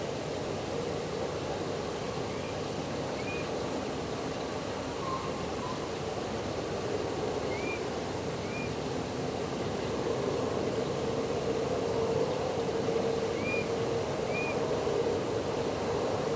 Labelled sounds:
Little Grebe (Tachybaptus ruficollis)
- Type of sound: call, flight call, nocturnal flight call
- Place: Great Britain (near Meppershall), Central Bedfordshire, England, United Kingdom
- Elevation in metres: 70
- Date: 2020-04-08 22:25
- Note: Recorder runs all night. No modification to recording but 300Hz high-pass filter set on recorder. Originally a mystery recording but ID changed following a suggestion from the forum, also a local group and having compared the call to other recordings